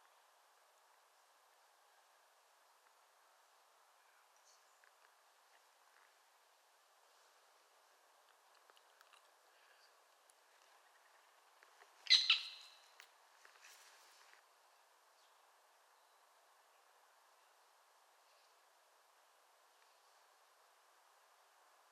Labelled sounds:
Eared Quetzal (Euptilotis neoxenus)